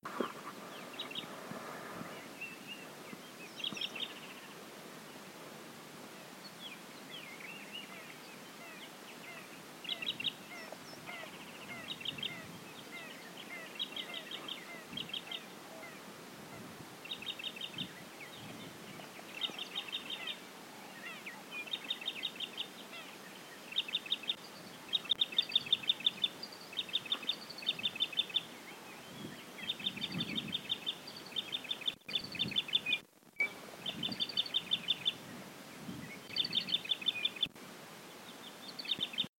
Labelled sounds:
Bar-throated Apalis (Apalis thoracica)
- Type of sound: song
- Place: Klerksdorp, Southern DC, North West, South Africa
- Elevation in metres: 1400
- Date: 2018-09-08 09:00